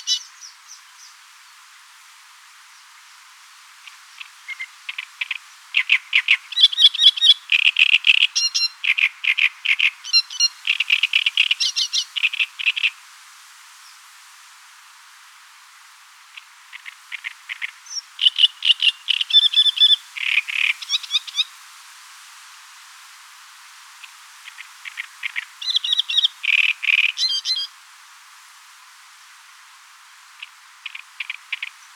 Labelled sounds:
Great Reed Warbler (Acrocephalus arundinaceus)
- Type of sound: song